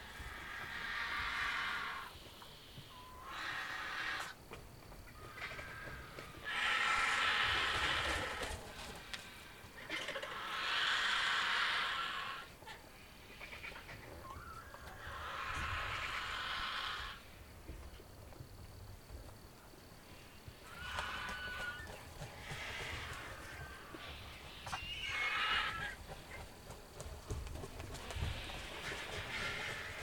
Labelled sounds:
Griffon Vulture (Gyps fulvus)
- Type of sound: call